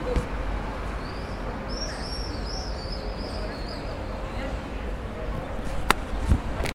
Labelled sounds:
Common Swift (Apus apus)
- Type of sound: call
- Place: Tarragonès (near Tarragona), Tarragona, Catalunya, Spain
- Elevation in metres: 40
- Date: 2020-06-12 11:00